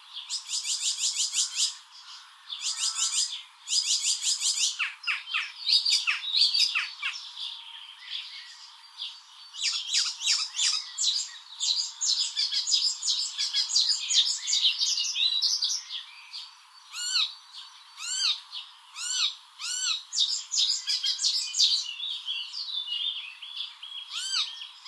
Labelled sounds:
Icterine Warbler (Hippolais icterina)
- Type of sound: song